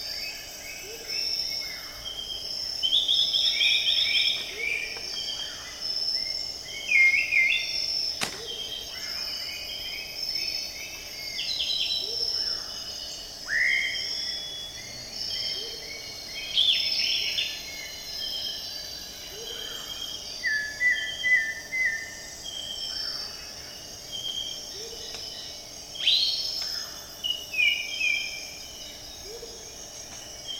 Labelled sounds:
Lawrence's Thrush (Turdus lawrencii)